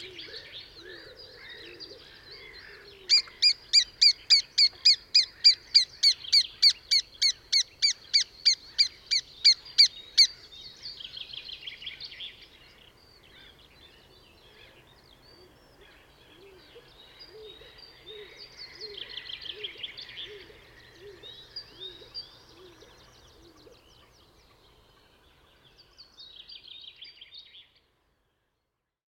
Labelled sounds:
Lesser Spotted Woodpecker (Dryobates minor)